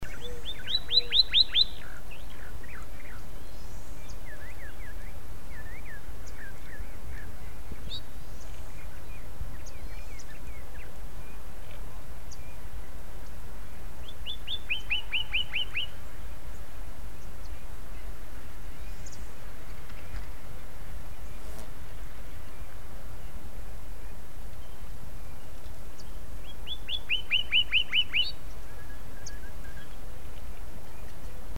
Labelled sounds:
Pyrrhuloxia (Cardinalis sinuatus)
- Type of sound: song
- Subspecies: peninsulae
- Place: Mexico El Centenario, near La Paz, Baja Sur, Mexico
- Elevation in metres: 10
- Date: 2007-03-18 15:00